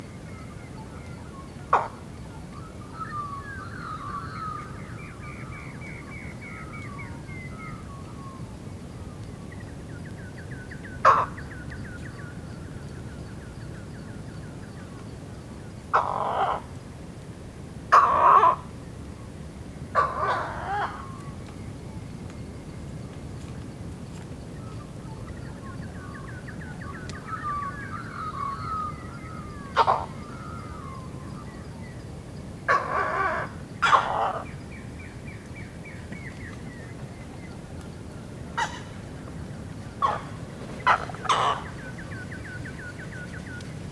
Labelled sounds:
Australian White Ibis (Threskiornis molucca)
- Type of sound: call
- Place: Meningie West, Coorong District Council, South Australia, Australia
- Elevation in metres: 10
- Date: 2022-03-03 06:00